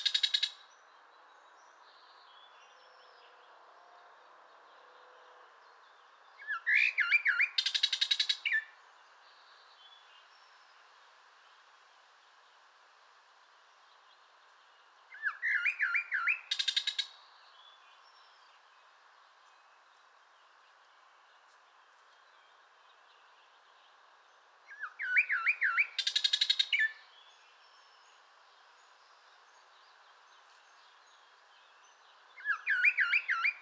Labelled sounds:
Blue Mockingbird (Melanotis caerulescens)
- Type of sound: song